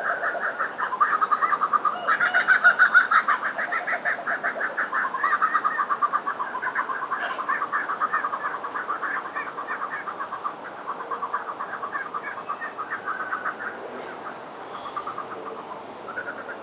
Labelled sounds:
Laughing Kookaburra (Dacelo novaeguineae)
- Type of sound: call